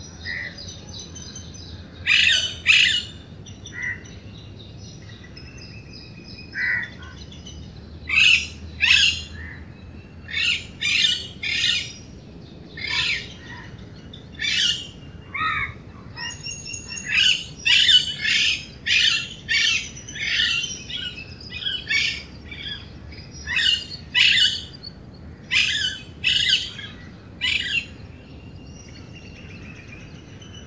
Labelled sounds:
Alexandrine Parakeet (Psittacula eupatria)
- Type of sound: call
- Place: Indian Institute of Technology Bombay, Mumbai Suburban, Maharashtra, India
- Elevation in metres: 50
- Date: 2020-07-18 15:00